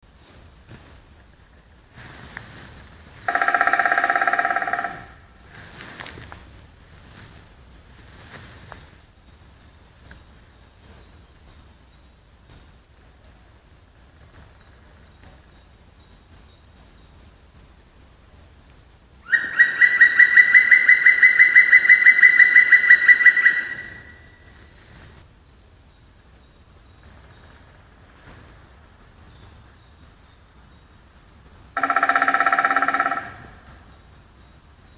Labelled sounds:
Black Woodpecker (Dryocopus martius)
- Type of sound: drumming, song
- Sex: female
- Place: Driebergen-Rijsenburg, Utrechtse Heuvelrug, Utrecht, Netherlands
- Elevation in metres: 10
- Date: 2018-02-19 15:00
- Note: Two birds present around nesting tree, the drumming and song (!) of female recorded